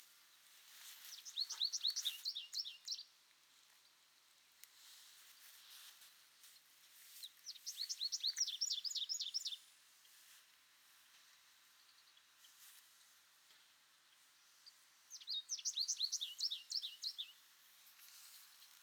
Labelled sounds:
American Goldfinch (Spinus tristis)
- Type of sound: song
- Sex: male
- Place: Fort Collins, Larimer County, Colorado, United States
- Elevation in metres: 1600
- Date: 2017-07-26 13:00
- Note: Recording high-pass filtered. A few mechanical background noises spliced out